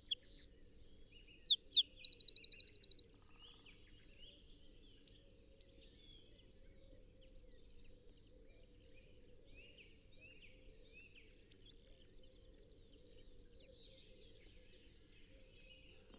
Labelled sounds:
Eurasian Wren (Troglodytes troglodytes)
- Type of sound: song